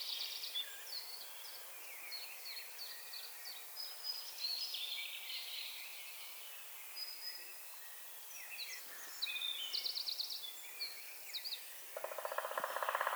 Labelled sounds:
Black Woodpecker (Dryocopus martius)
- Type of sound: drumming